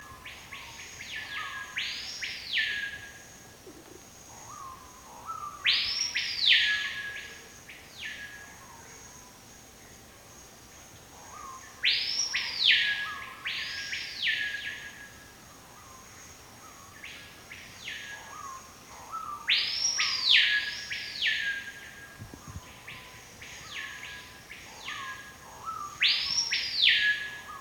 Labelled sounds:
Screaming Piha (Lipaugus vociferans)
- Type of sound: song
- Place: Lower Rio Caura area, Bolivar 50 -, Venezuela
- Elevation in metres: 100
- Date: 1992-04-16